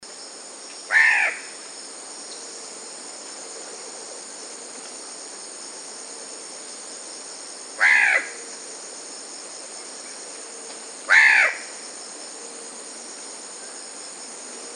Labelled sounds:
Small Crow (Corvus samarensis)
- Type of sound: call
- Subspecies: samarensis
- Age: adult
- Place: Near waterfall trail, Samar National Park, Eastern Visayas, Philippines
- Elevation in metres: 190
- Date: 2020-02-22 07:56